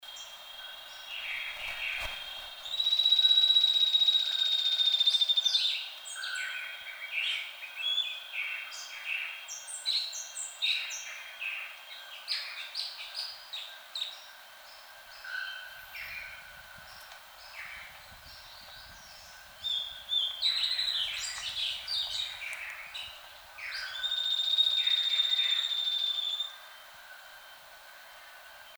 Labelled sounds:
Rufous-breasted Leaftosser (Sclerurus scansor)
- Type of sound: song
- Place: Estação Ecológica de Bananal, Bananal, São Paulo, Brazil
- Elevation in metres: 1400
- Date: 2017-01-01 09:13